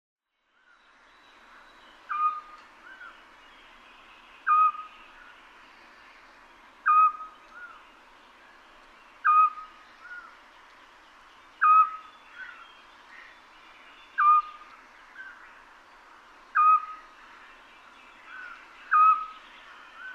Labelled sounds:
Eurasian Scops Owl (Otus scops)
- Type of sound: duet
- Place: Sharyn river hunting cabins, Kazakhstan
- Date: 2023-05-18 20:30